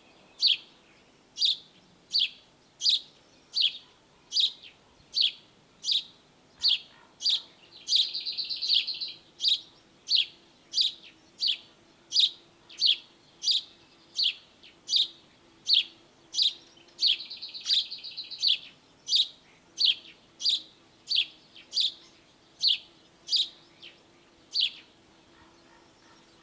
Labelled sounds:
House Sparrow (Passer domesticus)
- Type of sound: call